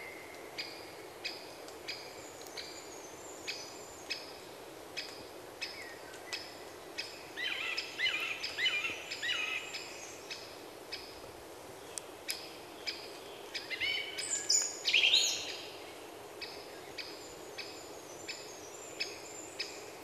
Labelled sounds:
Song Thrush (Turdus philomelos)
- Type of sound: song